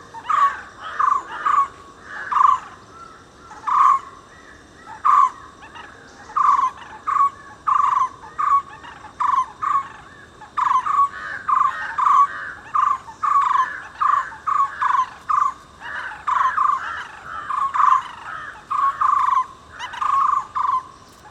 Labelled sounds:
White-cheeked Barbet (Psilopogon viridis)
- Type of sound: song